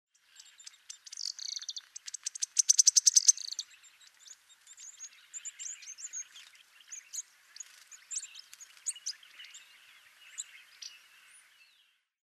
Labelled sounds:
Purple Grenadier (Granatina ianthinogaster)